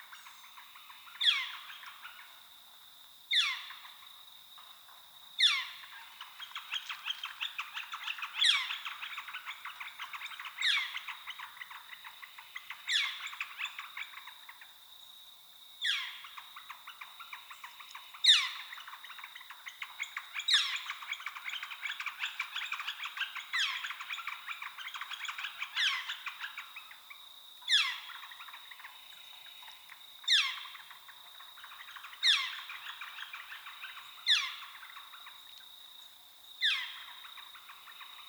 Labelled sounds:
Northern Flicker (Colaptes auratus)
- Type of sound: call